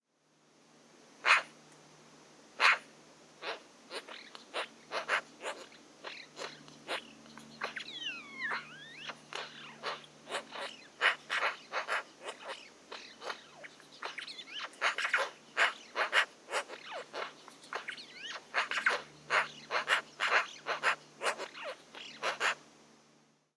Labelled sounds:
Eurasian Magpie (Pica pica)
- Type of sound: call
- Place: Wetteraukreis (near Reichelsheim (Wetterau)), Darmstadt, Hessen, Germany
- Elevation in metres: 120
- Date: 2020-05-10 15:30